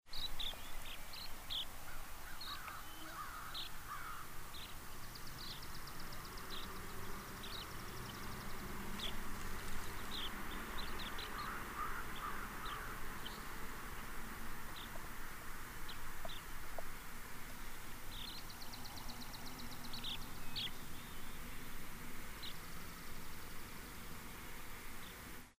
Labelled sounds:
Least Sandpiper (Calidris minutilla)
- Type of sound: flight call
- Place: Mount Desert Island (near Southwest Harbor), Hancock County, Maine, United States
- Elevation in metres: 0
- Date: 2021-07-09 06:41